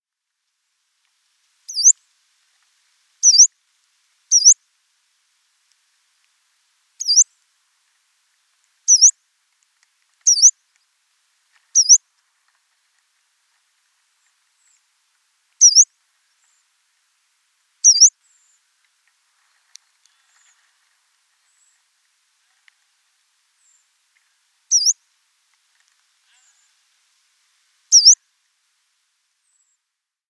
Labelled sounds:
Yellow-browed Warbler (Phylloscopus inornatus)
- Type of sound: call
- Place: Træna, Nordland, Norway
- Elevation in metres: 0
- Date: 2015-09-15 07:00